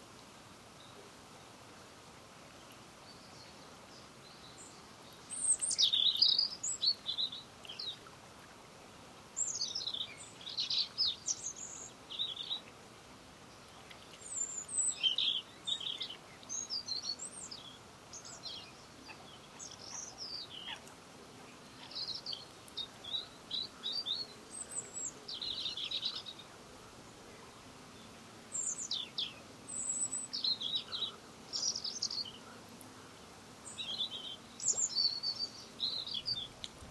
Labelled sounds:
European Robin (Erithacus rubecula)
- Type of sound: song